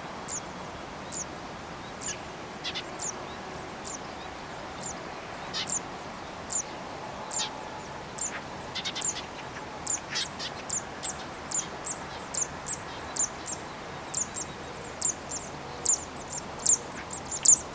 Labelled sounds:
Zitting Cisticola (Cisticola juncidis)
- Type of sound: flight call